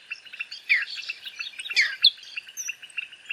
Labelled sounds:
Striated Heron (Butorides striata)
- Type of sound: flight call
- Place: Taquaral de Goiás, Taquaral de Goiás, Goiás, Brazil
- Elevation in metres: 750
- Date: 2022-11-15 8:36